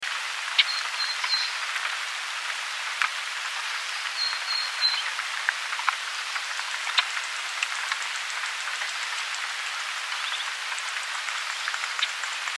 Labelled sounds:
Buff-streaked Chat (Campicoloides bifasciatus)
- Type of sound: call
- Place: Wakkerstroom, South Africa
- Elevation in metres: 1760
- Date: 2010-01-02 11:51